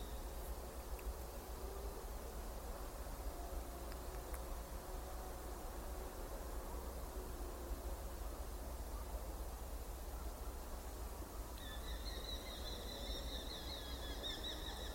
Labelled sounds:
Common Kestrel (Falco tinnunculus)
- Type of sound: flight call